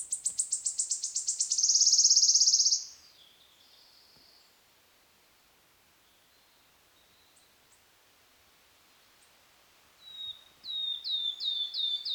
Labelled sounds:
Wood Warbler (Phylloscopus sibilatrix)
- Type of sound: song